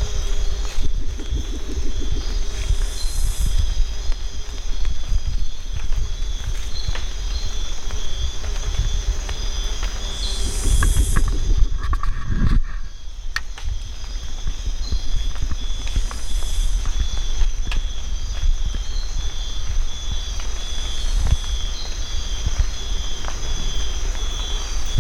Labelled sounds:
Spectacled Owl (Pulsatrix perspicillata)
- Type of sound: song